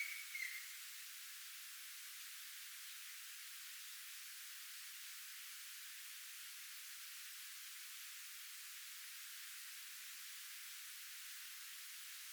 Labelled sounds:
Grey-headed Woodpecker (Picus canus)
- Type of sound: call